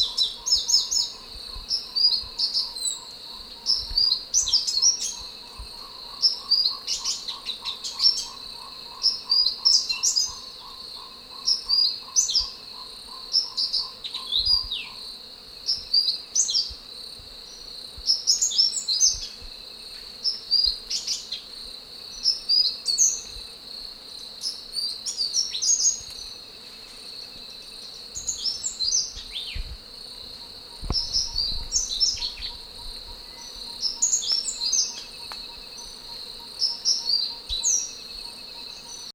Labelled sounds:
White-bellied Crested Flycatcher (Elminia albiventris)
- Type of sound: song